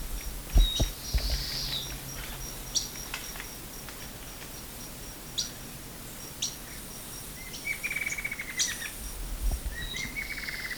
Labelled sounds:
Bahia Tyrannulet (Phylloscartes beckeri)
- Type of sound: call